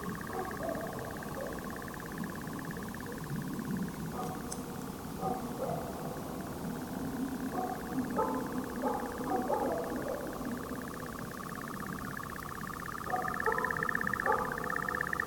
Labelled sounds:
European Nightjar (Caprimulgus europaeus)